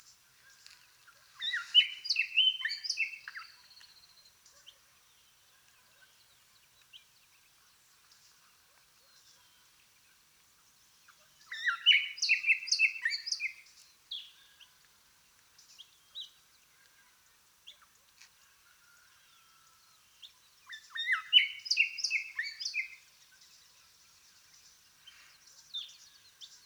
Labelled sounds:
Blue Mockingbird (Melanotis caerulescens)
- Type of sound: song
- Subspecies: caerulescens
- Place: San Pablo Etla, San Pablo Etla, Oaxaca, Mexico
- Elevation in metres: 1700
- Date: 2021-04-06 07:30